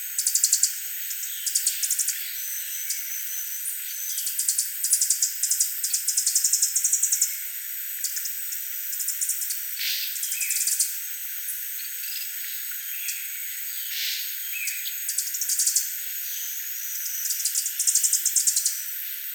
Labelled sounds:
Rufous-winged Tanager (Tangara lavinia)
- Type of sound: call